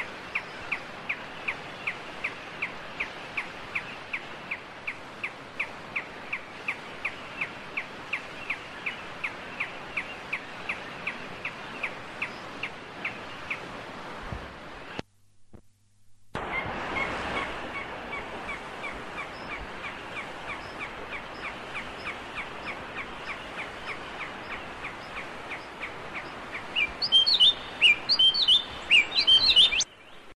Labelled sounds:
Rufous-vented Tapaculo (Scytalopus femoralis)
- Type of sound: song